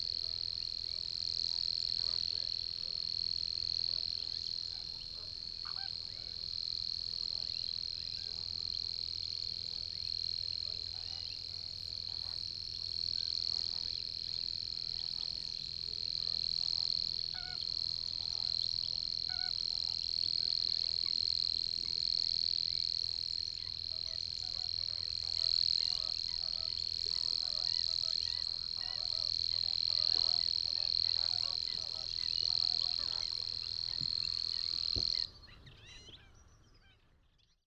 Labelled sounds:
Savi's Warbler (Locustella luscinioides)
- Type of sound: song